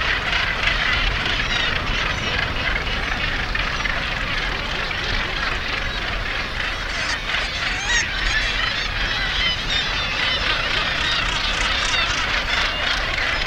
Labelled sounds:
Northern Gannet (Morus bassanus)